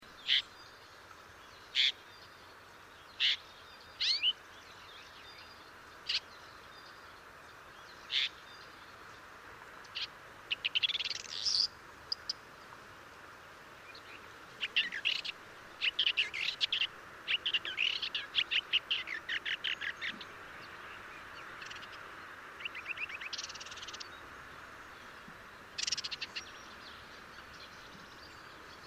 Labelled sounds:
Woodchat Shrike (Lanius senator)
- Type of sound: song
- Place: Plans de la Vinya nova, Collbató, Catalunya, Spain
- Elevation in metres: 440
- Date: 2015-05-23 08:28